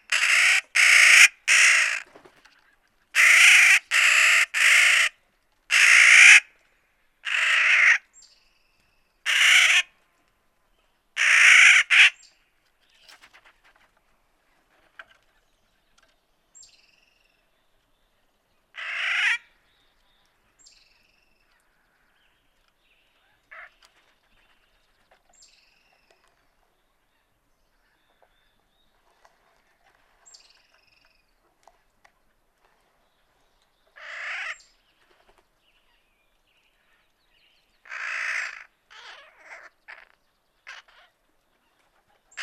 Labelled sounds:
Clark's Nutcracker (Nucifraga columbiana)
- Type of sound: call